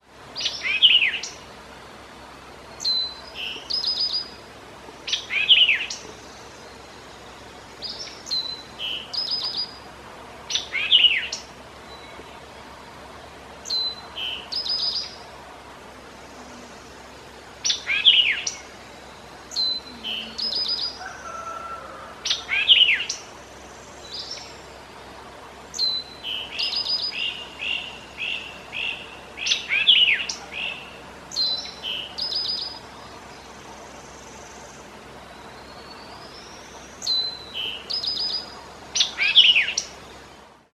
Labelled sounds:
White-eyed Vireo (Vireo griseus)
- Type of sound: song
- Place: Goat Hill Serpentine Barrens, Chester County, Pennsylvania, United States
- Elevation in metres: 120
- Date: 2016-06-18 06:00